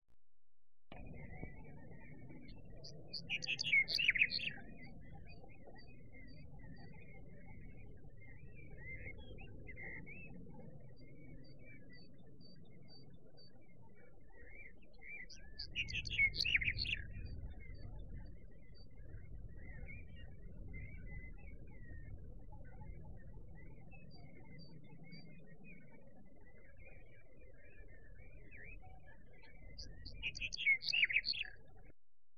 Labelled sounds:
Black-headed Bunting (Emberiza melanocephala)
- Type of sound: song
- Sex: male
- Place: Lesbos Prefecture, North Aegean, Egeo, Greece
- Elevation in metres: 10
- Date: 2013-04-13 19:00